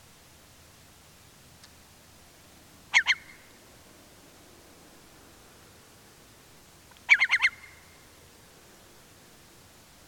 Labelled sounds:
Eurasian Curlew (Numenius arquata)